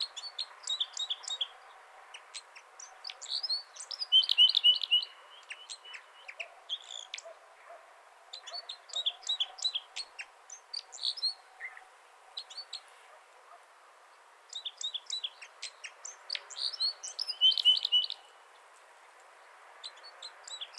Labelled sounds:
Red Crossbill (Loxia curvirostra)
- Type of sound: song